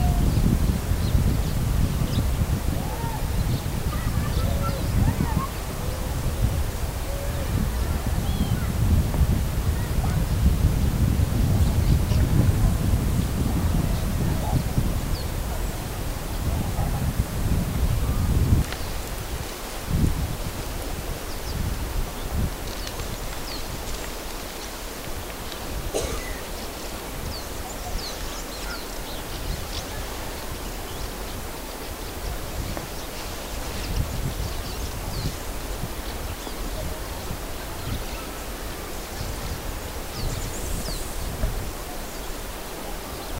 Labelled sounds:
Dusky Crag Martin (Ptyonoprogne concolor)